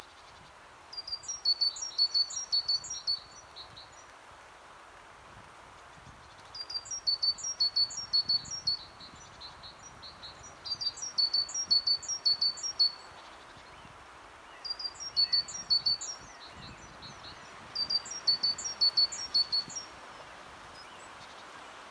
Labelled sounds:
Great Tit (Parus major)
- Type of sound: song
- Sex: male
- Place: Arrondissement d’Ath (near Bernissart), Hainaut, Région Wallonne, Belgium
- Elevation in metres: 20
- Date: 2021-03-12 12:30
- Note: Song of two males, a bit wind noise